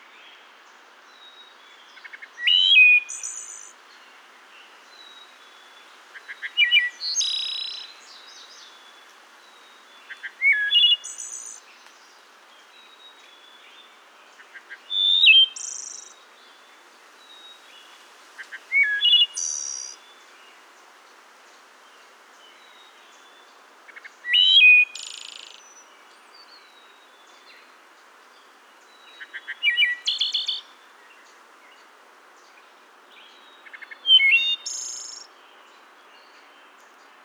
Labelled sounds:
Wood Thrush (Hylocichla mustelina)
- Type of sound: song